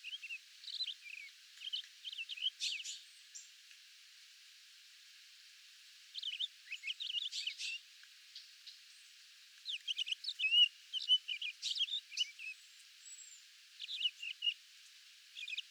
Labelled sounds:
Townsend's Solitaire (Myadestes townsendi)
- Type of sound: song